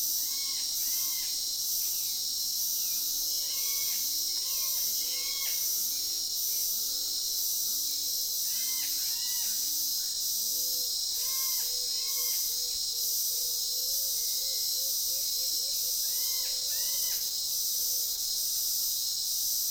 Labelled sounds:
Knob-billed Fruit Dove (Ptilinopus insolitus)
- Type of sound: song